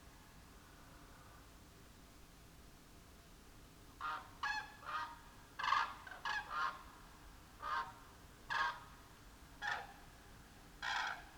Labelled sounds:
Common Crane (Grus grus)
- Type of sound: nocturnal flight call